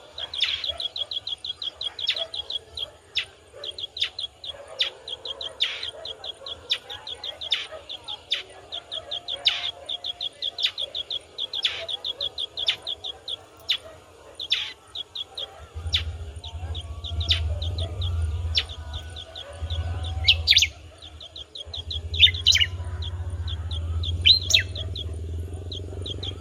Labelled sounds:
Bristled Grassbird (Schoenicola striatus)
- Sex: male
- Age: adult
- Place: Badai, Sodepur, North 24 Parganas, West Bengal, India
- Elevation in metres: 0
- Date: 2021-04-29 16:30